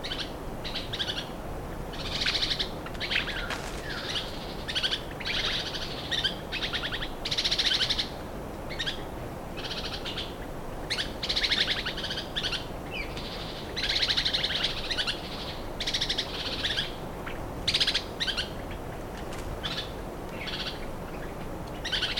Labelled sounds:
Western Fire-eye (Pyriglena maura)